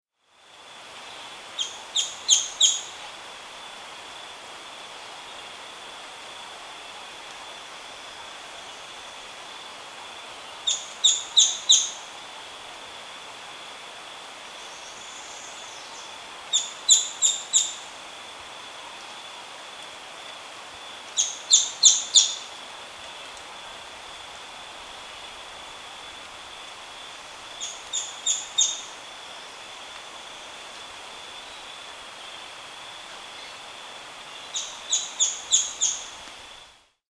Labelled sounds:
Streak-capped Treehunter (Thripadectes virgaticeps)
- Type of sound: song
- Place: Santuario Otun-Quimbaya, Pereira, Tolima, Colombia
- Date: 2011-02-11 06:00